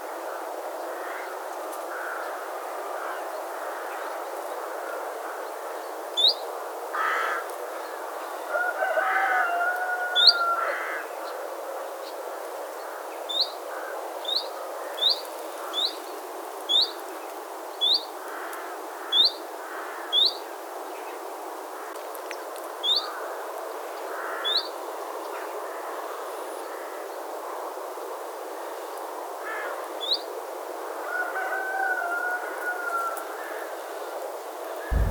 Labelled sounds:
Common Chiffchaff (Phylloscopus collybita)
- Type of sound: call